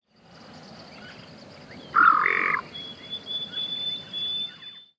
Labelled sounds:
Hoary-headed Grebe (Poliocephalus poliocephalus)
- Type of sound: call
- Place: Mount Wood Homestead area, Sturt NP, New South Wales, Australia
- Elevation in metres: 130
- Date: 2020-08-27 16:30